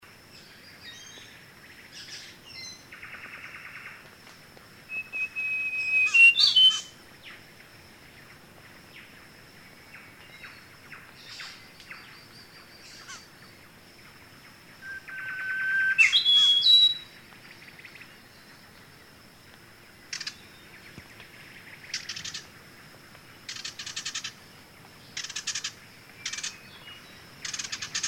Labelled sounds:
Shade Bush Warbler (Horornis parens)
- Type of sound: call, song
- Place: Baranaigasi Ridge, Makira, Solomon Islands
- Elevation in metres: 1015
- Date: 2006-11-30 06:40
- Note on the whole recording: Tape ref. B 310-312, 322-325, 360-390